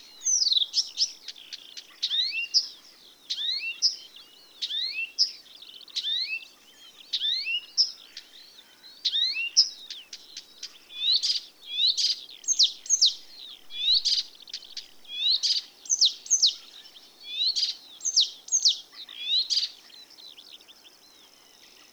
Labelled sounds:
Blyth's Reed Warbler (Acrocephalus dumetorum)